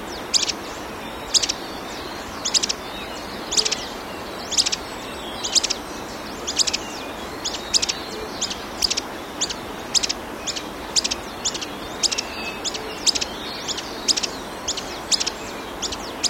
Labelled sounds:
White-throated Tyrannulet (Mecocerculus leucophrys)
- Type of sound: dawnsong